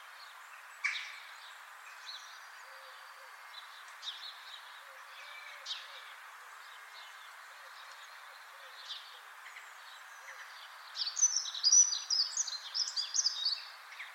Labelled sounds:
Dunnock (Prunella modularis)
- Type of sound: song